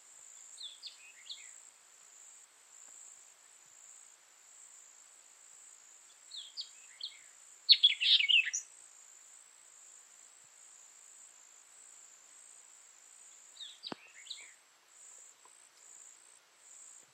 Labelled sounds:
White-eyed Vireo (Vireo griseus)
- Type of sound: song